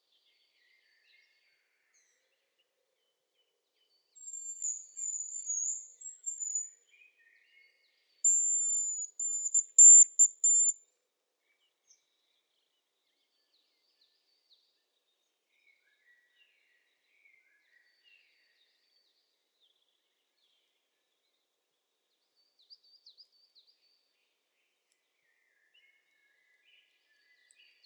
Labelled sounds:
Hazel Grouse (Tetrastes bonasia)
- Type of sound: song